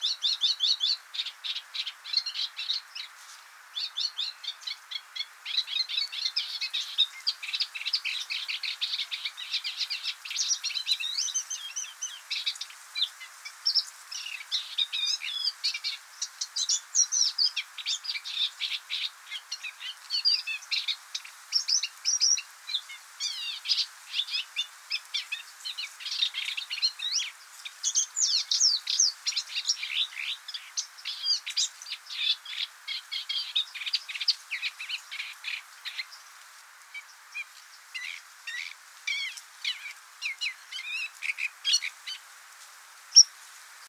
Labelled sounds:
Moustached Warbler (Acrocephalus melanopogon)
- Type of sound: song